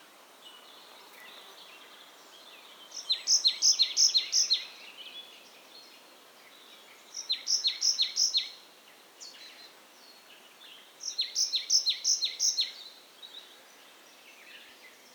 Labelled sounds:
Marsh Tit (Poecile palustris)
- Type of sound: song